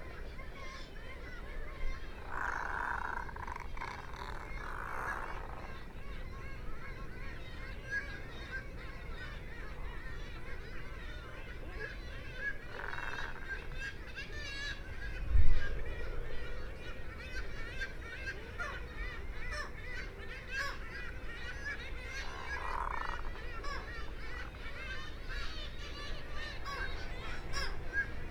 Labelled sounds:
Razorbill (Alca torda)